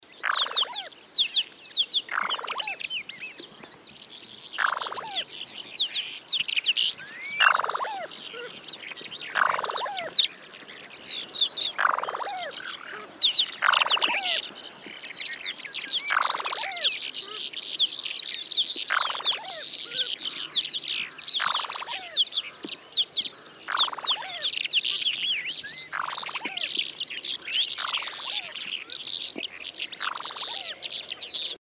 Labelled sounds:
Black-bellied Sandgrouse (Pterocles orientalis)
- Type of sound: call
- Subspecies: arenarius
- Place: Zharsuat, Kazakhstan
- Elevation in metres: 381
- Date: 2011-05-25 06:30